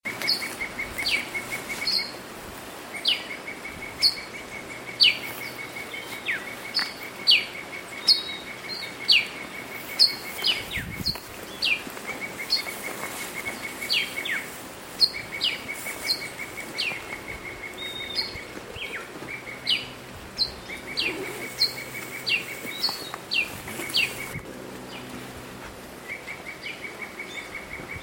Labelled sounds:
Orinoco Saltator (Saltator orenocensis)
- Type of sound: song
- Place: Los Llanos, Apure, Venezuela
- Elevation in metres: 90
- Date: 2011-03-12 00:00